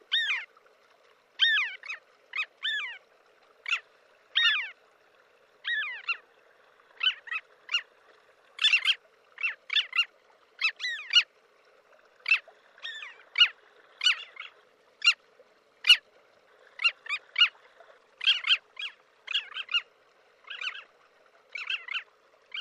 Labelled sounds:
Long-tailed Jaeger (Stercorarius longicaudus)
- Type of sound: allarmcall